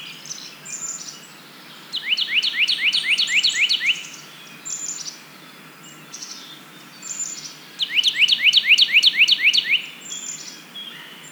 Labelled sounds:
Carolina Wren (Thryothorus ludovicianus)
- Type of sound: song